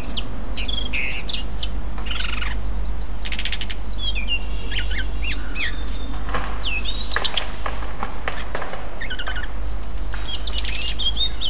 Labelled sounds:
White-bellied Blue Robin (Sholicola albiventris)
- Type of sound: song